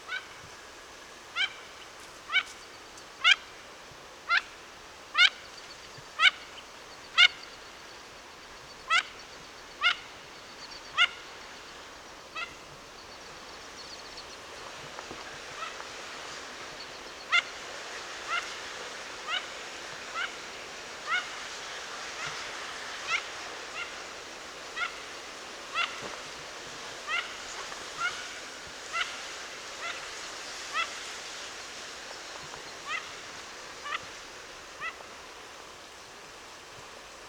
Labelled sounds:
Mandarin Duck (Aix galericulata)